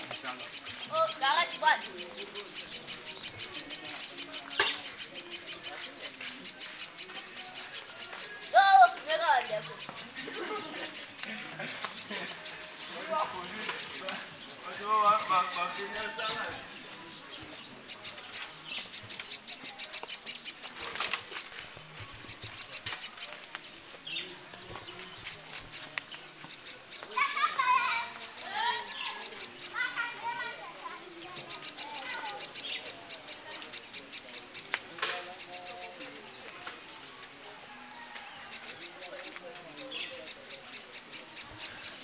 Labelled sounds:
Copper Sunbird (Cinnyris cupreus)
- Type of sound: call
- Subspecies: cupreus
- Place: Epena, Epena, Likouala, Congo (Brazzaville)
- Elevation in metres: 320
- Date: 2024-03-17 09:00